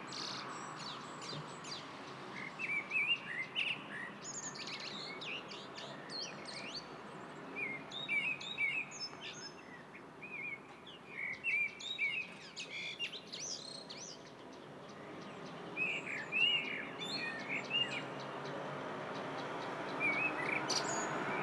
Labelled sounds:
Common Blackbird (Turdus merula)
- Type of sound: song